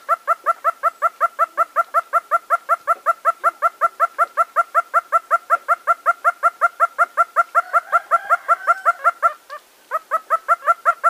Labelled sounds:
Utcubamba Tapaculo (Scytalopus intermedius)
- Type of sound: song